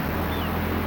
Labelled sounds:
Eurasian Oystercatcher (Haematopus ostralegus)
- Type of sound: call, flight call, nocturnal flight call
- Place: Ouessant, Finistère, Bretagne, France
- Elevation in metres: 30
- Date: 2020-08-18 01:00